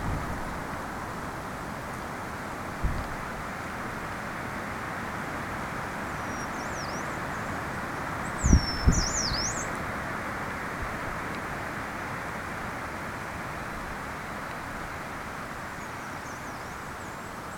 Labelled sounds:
Yellow-browed Warbler (Phylloscopus inornatus)
- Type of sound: song